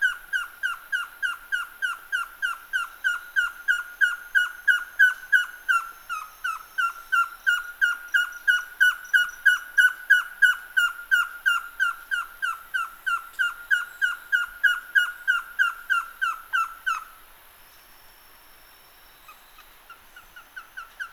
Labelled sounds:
Buff-throated Woodcreeper (Xiphorhynchus guttatus)
- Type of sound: call